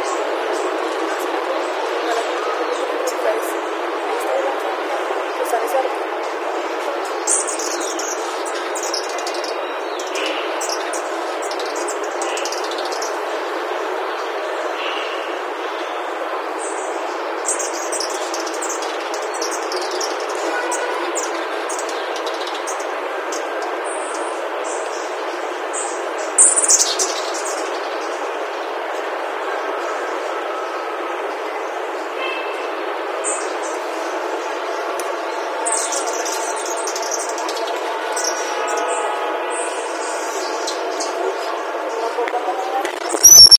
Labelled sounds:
Sparkling Violetear (Colibri coruscans)
- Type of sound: song